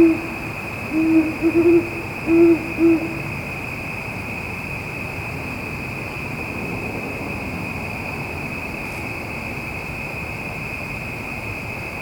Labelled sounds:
Great Horned Owl (Bubo virginianus)
- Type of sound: call